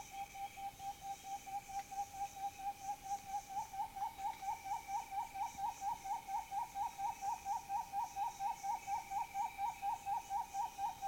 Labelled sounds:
Rufescent Screech Owl (Megascops ingens)
- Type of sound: song